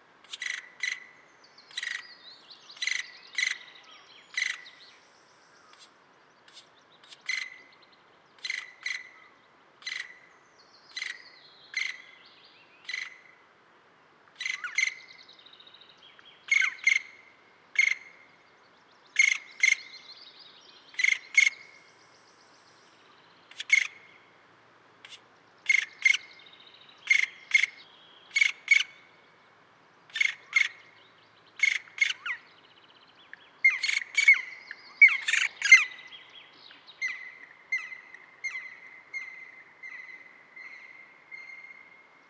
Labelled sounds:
Black Woodpecker (Dryocopus martius)